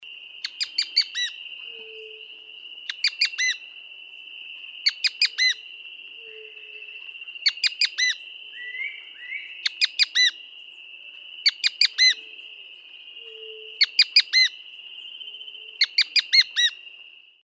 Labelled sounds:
Rusty-headed Spinetail (Synallaxis fuscorufa)
- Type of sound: song
- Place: RNA El Dorado, Sierra de Santa Marta, Magdalena, Colombia
- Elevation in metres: 1960
- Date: 2012-04-14 11:28
- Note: Secondary growth near lodge